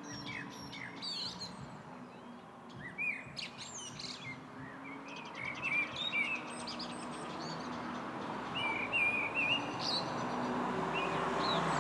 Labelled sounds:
Common Blackbird (Turdus merula)
- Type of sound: song